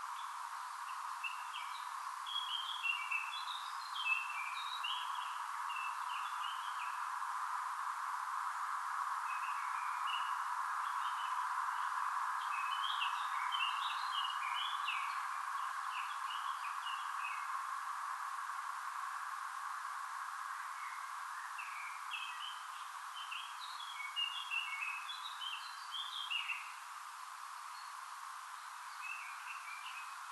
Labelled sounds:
Eurasian Blackcap (Sylvia atricapilla)
- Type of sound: song